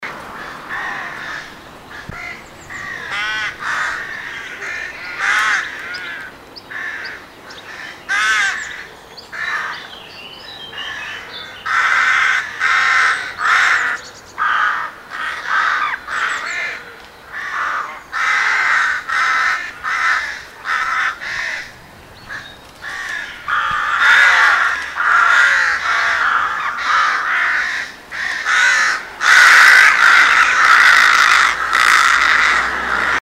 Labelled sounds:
Rook (Corvus frugilegus)
- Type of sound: call
- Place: Blackness, Falkirk, Scotland, United Kingdom
- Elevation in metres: 0
- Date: 2013-05-10 07:00
- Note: From a large colony just above the village